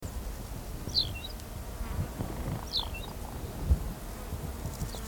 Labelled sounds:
Tawny Pipit (Anthus campestris)
- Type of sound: song
- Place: El Barco de Ávila - Piedrahíta (Alto Tormes y Valle del Corneja) (near El Tremedal), Ávila, Castile and León, Spain
- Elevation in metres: 1600
- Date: 2022-07-16 10:00